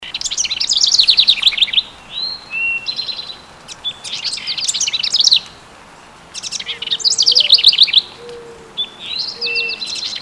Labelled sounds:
House Wren (Troglodytes aedon)
- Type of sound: song
- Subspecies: aedon
- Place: Sharp's Ridge Memorial Park, Knoxville, Tennessee, United States
- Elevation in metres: 500
- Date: 2012-05-13